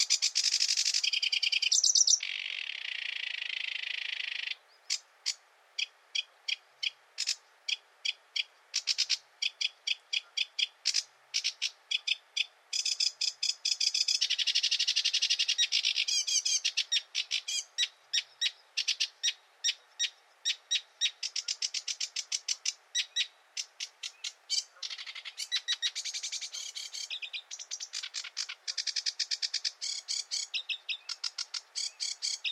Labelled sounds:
Sedge Warbler (Acrocephalus schoenobaenus)
- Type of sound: song